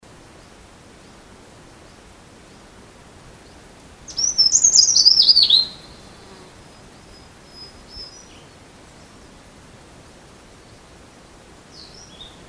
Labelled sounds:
Scaly-breasted Cupwing (Pnoepyga albiventer)
- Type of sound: song
- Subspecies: pallidior
- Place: Great Himalayan NP, Himachal Pradesh, India
- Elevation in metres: 3100
- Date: 2012-06-04 14:29